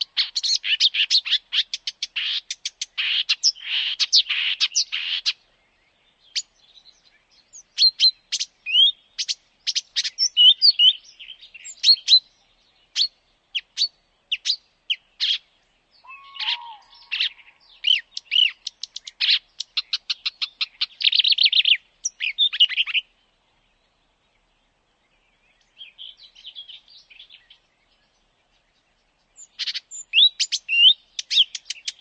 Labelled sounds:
Marsh Warbler (Acrocephalus palustris)